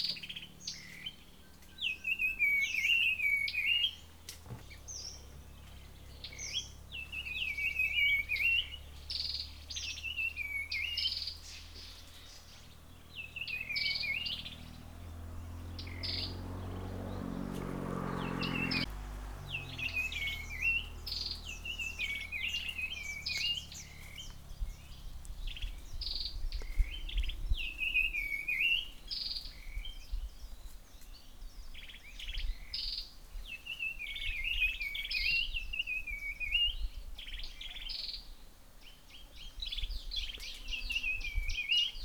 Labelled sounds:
Brown-cheeked Fulvetta (Alcippe poioicephala)